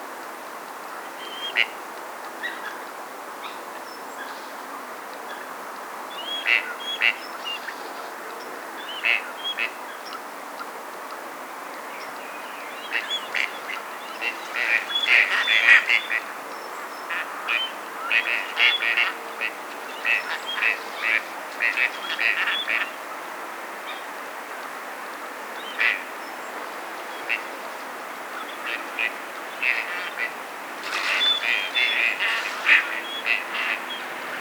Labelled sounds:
Gadwall (Mareca strepera)
- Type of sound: alarm call, call
- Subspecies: strepera
- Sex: female, male
- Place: Val-de-Reuil, Eure, Normandie, France
- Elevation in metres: 10
- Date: 2018-01-02 08:00